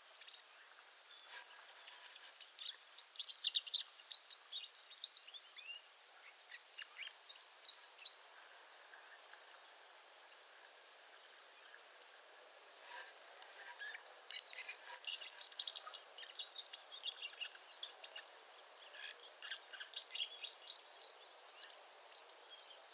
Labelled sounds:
Lawrence's Goldfinch (Spinus lawrencei)